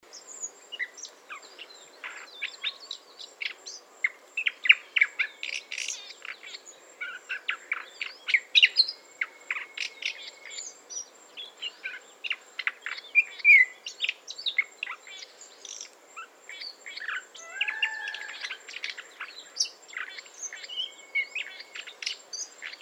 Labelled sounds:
Thrush Nightingale (Luscinia luscinia)
- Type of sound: subsong
- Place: Gwabi River Lodge, Chirundu, Southern Province, Zambia
- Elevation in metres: 400
- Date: 2021-12-23